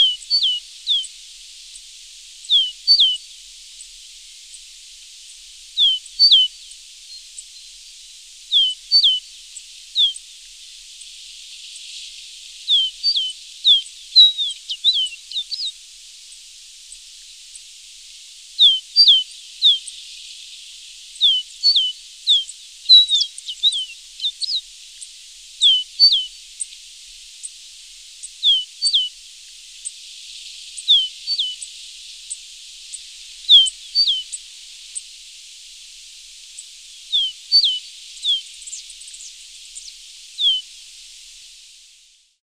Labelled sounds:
Chestnut Seedeater (Sporophila cinnamomea)
- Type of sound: song